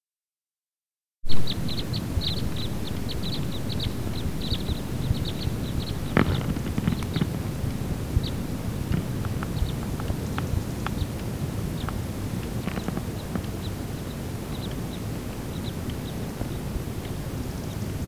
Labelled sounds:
Red Crossbill (Loxia curvirostra)
- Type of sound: flight call
- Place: Monynut Forest, Scottish Borders, Scotland, United Kingdom
- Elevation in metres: 340
- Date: 2006-11-12 10:00
- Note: Flock in flight. Mixture of type X and possibly another type